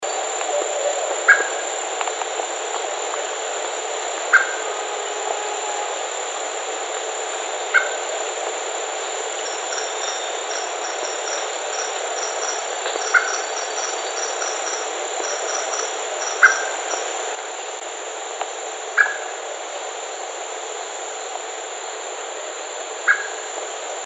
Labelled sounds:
White-necked Thrush (Turdus albicollis)
- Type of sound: call
- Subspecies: phaeopygus
- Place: PNN Amacaycau, Leticia, Amazonas, Colombia
- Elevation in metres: 110
- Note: Probably an alarm call. Same bird as on XC163585